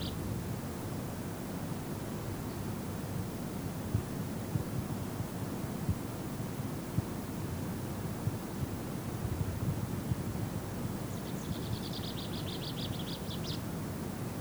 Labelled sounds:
Greenish Yellow Finch (Sicalis olivascens)
- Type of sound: song